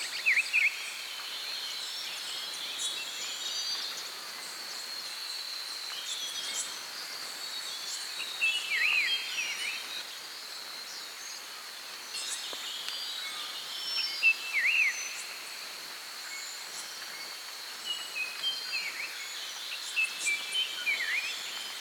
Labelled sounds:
Philippine Bulbul (Hypsipetes philippinus)
- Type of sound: song